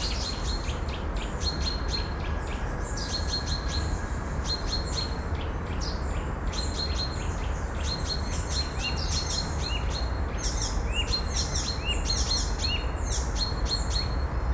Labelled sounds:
Common Chaffinch (Fringilla coelebs)
- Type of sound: alarm call